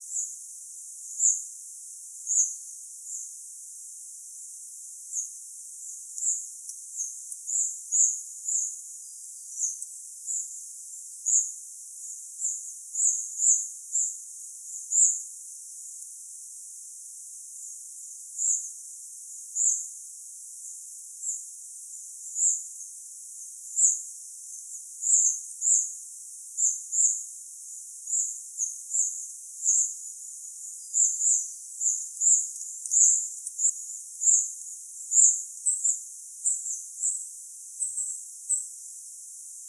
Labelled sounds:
European Robin (Erithacus rubecula)
- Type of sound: call
- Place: Augsburg, Stadtwald, Grenzkopfwiese, Germany
- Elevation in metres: 500
- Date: 2013-07-23 06:30
- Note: sound was trapped, in mixed forest, by a large open area